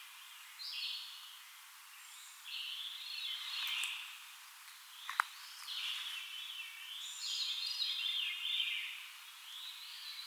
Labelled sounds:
Veery (Catharus fuscescens)
- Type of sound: song